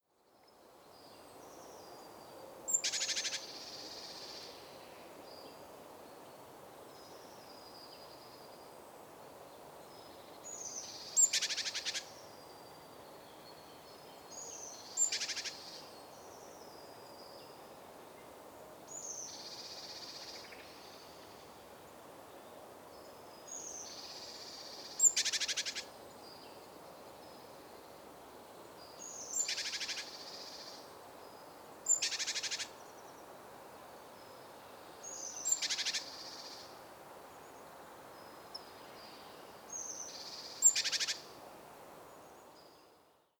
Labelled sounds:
Great Tit (Parus major)
- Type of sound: alarm call, call
- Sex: female
- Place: ROD Browarnik (near Tychy), Tychy, śląskie, Poland
- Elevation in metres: 260
- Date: 2021-02-28 08:55